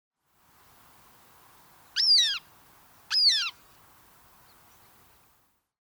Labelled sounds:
Northern Harrier (Circus hudsonius)
- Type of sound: call
- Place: Whitewater Draw WA, near McNeal, Cochise Co, Arizona, United States
- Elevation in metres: 1200
- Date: 2012-02-05 15:25
- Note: around a small marsh area